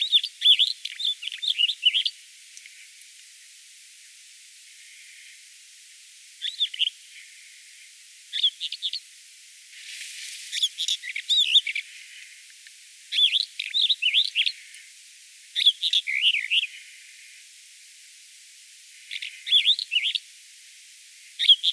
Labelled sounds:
Black Wheatear (Oenanthe leucura)
- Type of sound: song
- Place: Castillo Monte Aragon, Huesca, Spain
- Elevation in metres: 600
- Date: 2015-03-06 15:00